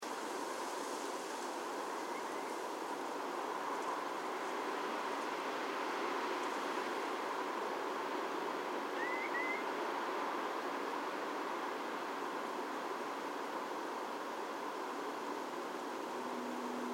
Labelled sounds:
Eurasian Curlew (Numenius arquata)
- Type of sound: nocturnal flight call
- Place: Great Britain (near Hexham), Northumberland, England, United Kingdom
- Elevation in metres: 150
- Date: 2022-03-14 20:00